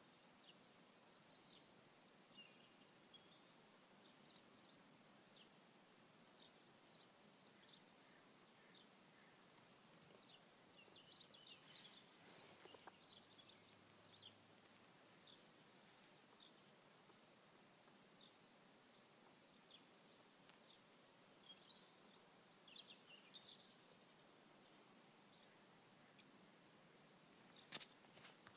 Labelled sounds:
Cirl Bunting (Emberiza cirlus)